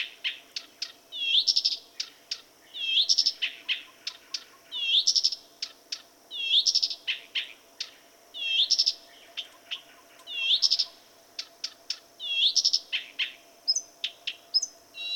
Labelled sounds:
Blyth's Reed Warbler (Acrocephalus dumetorum)